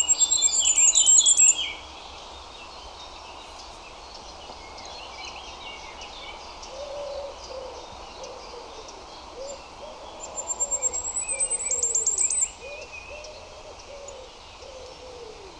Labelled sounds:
Common Firecrest (Regulus ignicapilla)
- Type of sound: song